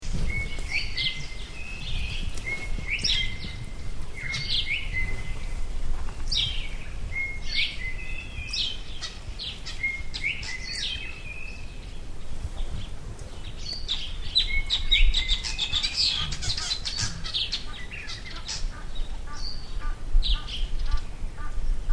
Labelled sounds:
Bokmakierie (Telophorus zeylonus)
- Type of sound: song
- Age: adult
- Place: Underberg area, Kwazulu-Natal, South Africa
- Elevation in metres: 1600
- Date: 2010-08-17 07:00
- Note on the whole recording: Recorded early morning from inside Khotso dormitory; presumably the same bird was subject of previous upload XC336993. Recorded with Zoom H2 digital recorder in mp3 format; normalized